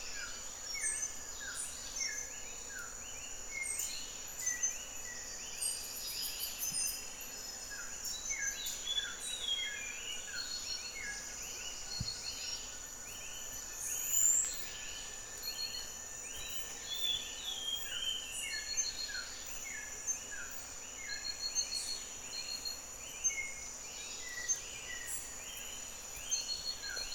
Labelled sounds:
Black-cheeked Ant Tanager (Habia atrimaxillaris)
- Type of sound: song